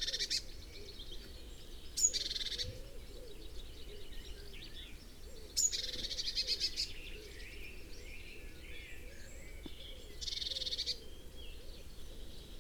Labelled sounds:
Eurasian Blue Tit (Cyanistes caeruleus)
- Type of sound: call